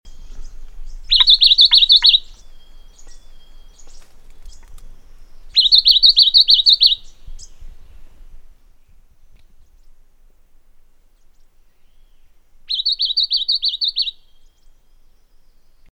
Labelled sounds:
Rufous-throated Wren-Babbler (Spelaeornis caudatus)
- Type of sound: song
- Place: Eaglenest Wildlife Sanctuary, Arunachal Pradesh, India
- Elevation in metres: 1800
- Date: 2012-04-27 07:30